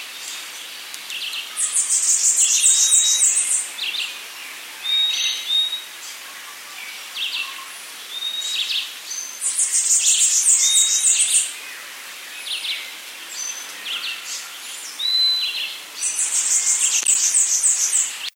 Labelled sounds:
Purple-throated Euphonia (Euphonia chlorotica)
- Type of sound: song